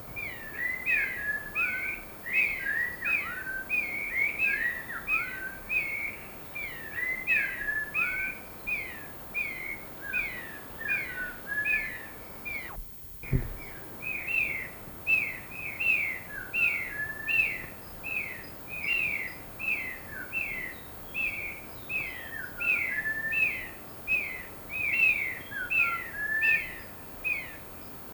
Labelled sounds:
Large Wren-Babbler (Turdinus macrodactylus)
- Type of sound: song